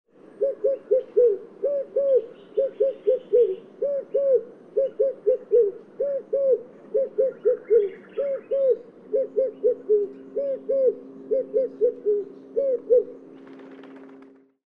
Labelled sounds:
Red-eyed Dove (Streptopelia semitorquata)
- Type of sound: song
- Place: Abuko Nature Reserve, Gambia
- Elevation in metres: 10
- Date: 2018-06-19 11:30